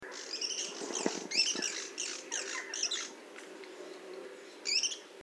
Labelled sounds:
Serra do Mar Tyrannulet (Phylloscartes difficilis)
- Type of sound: chatter and call?
- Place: Pedra de Baú, Campos do Jordao, SP, Brazil
- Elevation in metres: 1700
- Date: 2010-08-25 07:36